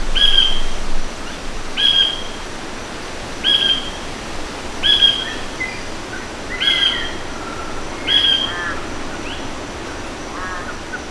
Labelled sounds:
Islet Kingfisher (Todiramphus colonus)
- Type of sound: call
- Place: Butchart Island, Engineer Group, Milne Bay Province, Papua New Guinea
- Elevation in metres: 15
- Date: 2009-10-10 10:50